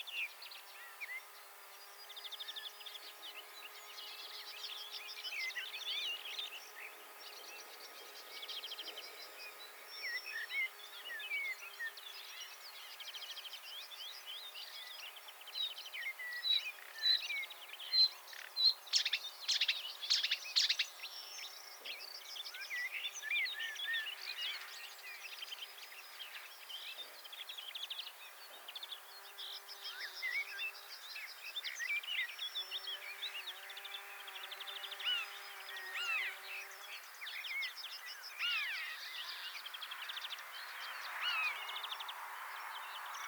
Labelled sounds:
Marsh Warbler (Acrocephalus palustris)